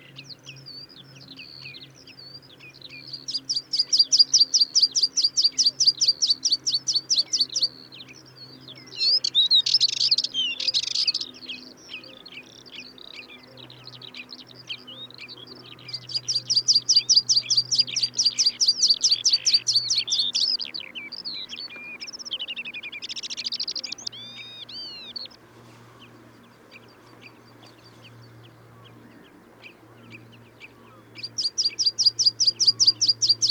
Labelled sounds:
Spectacled Warbler (Curruca conspicillata)
- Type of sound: song